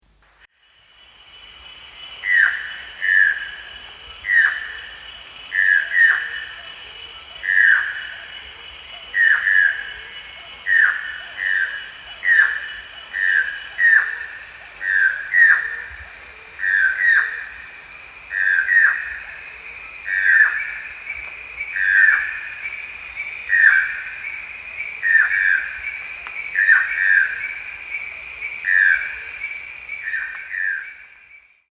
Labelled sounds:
Channel-billed Toucan (Ramphastos vitellinus)
- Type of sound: song
- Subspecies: culminatus
- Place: Sabalillo, Loreto, Peru
- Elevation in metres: 100